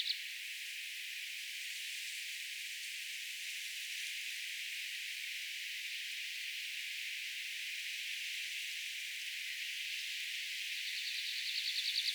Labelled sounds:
Dusky Warbler (Phylloscopus fuscatus)
- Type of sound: song